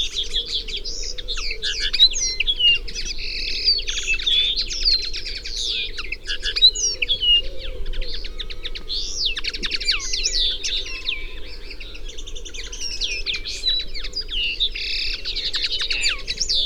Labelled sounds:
Common Linnet (Linaria cannabina)
- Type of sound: song